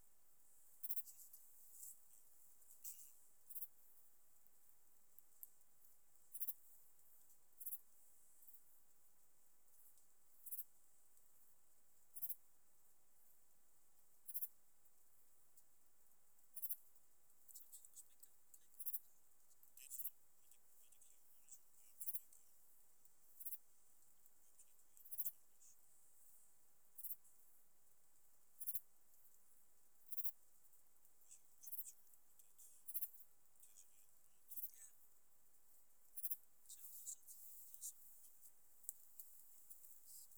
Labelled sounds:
Dark Bush-cricket (Pholidoptera griseoaptera)
- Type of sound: calling song